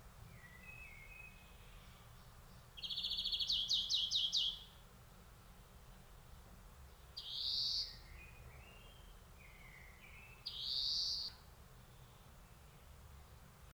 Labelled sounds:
European Greenfinch (Chloris chloris)
- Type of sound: song